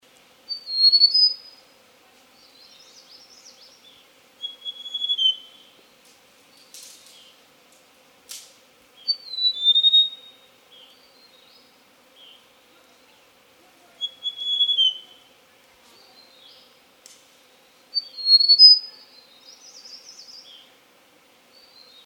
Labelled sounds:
Mountain Tailorbird (Phyllergates cucullatus)
- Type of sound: song
- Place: Xi Shan, Kunming, China
- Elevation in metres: 2125
- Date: 2008-05-20 11:20
- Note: Some filter applied to mitigate insect noise in background